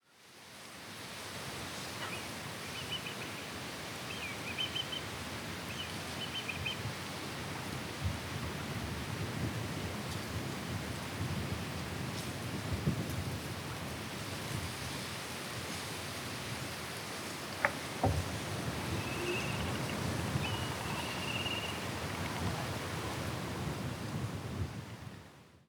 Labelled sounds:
Black Kite (Milvus migrans)
- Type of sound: flight call
- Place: observatorio de la rocina, el rocío, huelva, andalucía, Spain
- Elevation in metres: 10
- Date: 2022-07-02 13:54